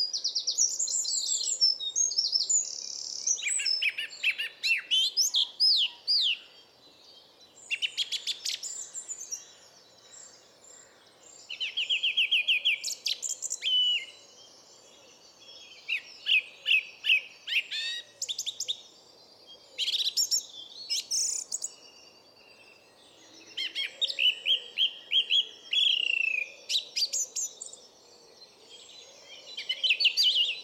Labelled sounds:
Song Thrush (Turdus philomelos)
- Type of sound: song